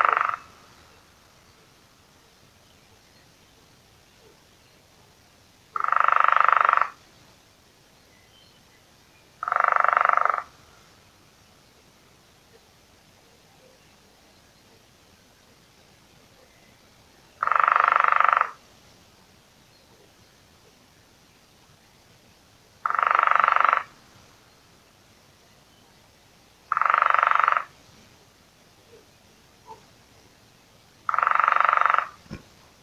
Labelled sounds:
Lesser Spotted Woodpecker (Dryobates minor)
- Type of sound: drumming